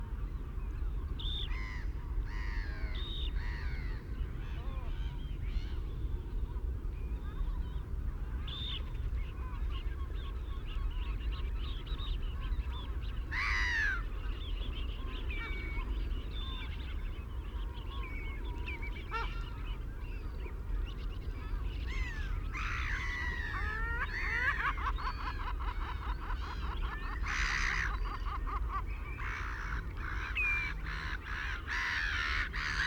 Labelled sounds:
Black-headed Gull (Chroicocephalus ridibundus)
- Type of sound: call
- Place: Suffolk Coastal District (near Gedgrave), Suffolk, England, United Kingdom
- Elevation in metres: 0
- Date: 2000-08-21 07:03